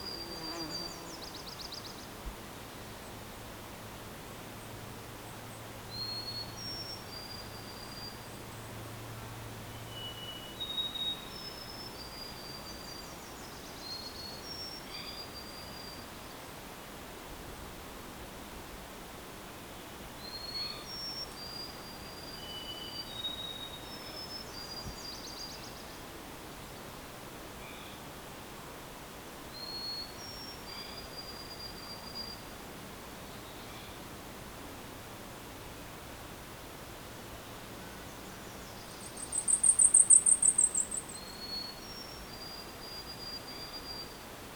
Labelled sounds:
Blackpoll Warbler (Setophaga striata)
- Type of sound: song